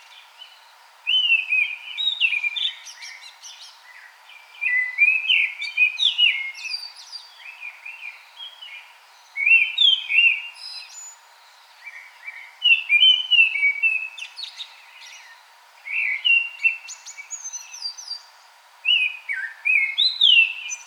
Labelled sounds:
Grey-winged Blackbird (Turdus boulboul)
- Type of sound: dawn song